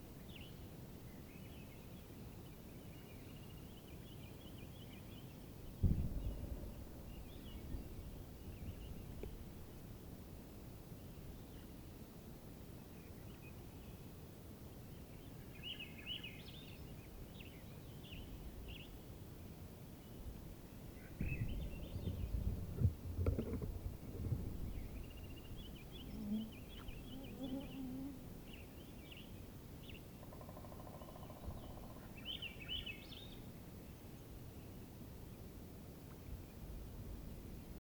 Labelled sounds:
Swainson's Thrush (Catharus ustulatus)